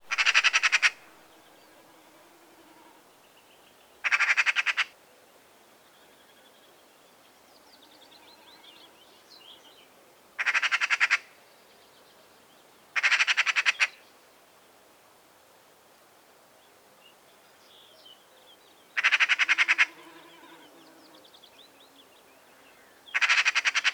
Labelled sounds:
Eurasian Magpie (Pica pica)
- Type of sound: song
- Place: Säräisniemi, Vaala, Kainuu, Finland
- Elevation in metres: 130
- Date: 2022-05-24 06:40